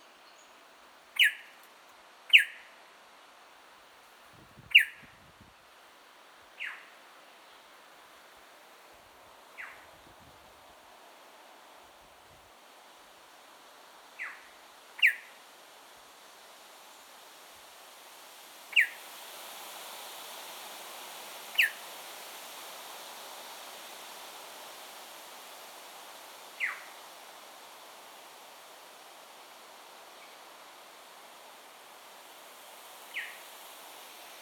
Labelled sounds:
Grey Shrikethrush (Colluricincla harmonica)
- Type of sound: call